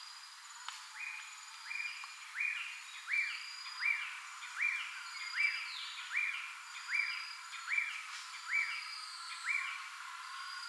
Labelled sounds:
Black-backed Puffback (Dryoscopus cubla)
- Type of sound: call
- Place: KimbozaForestReserve_ArtificalPoint_visit_covered_entire_forest_(222-403m)_Tanzania, Tanzania
- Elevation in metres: 340
- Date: 2021-09-07 05:34